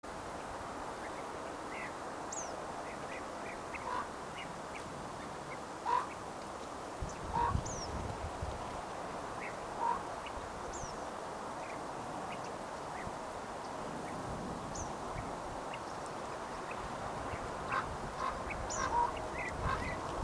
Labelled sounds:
Red-throated Pipit (Anthus cervinus)
- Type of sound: flight call
- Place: Cheboksarskiy rayon, Chuvashia, Russian Federation
- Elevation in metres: 80
- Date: 2016-09-17 10:00